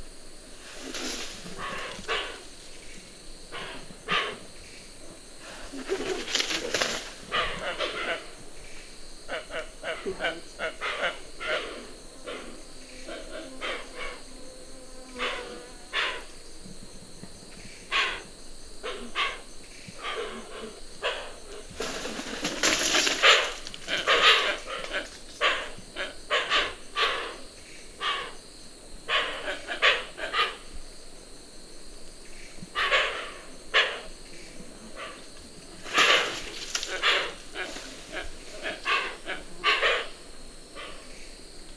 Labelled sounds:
Hoatzin (Opisthocomus hoazin)
- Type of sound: call